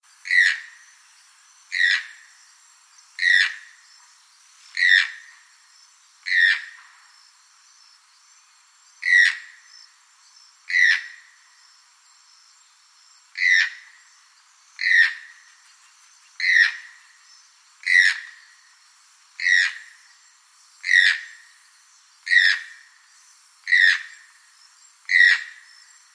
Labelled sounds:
Channel-billed Toucan (Ramphastos vitellinus)
- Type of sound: song
- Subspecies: ariel
- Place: Reserva Ecológica de Guapi Açu (REGUA), RJ, Brazil
- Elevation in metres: 30
- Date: 2015-11-02 18:00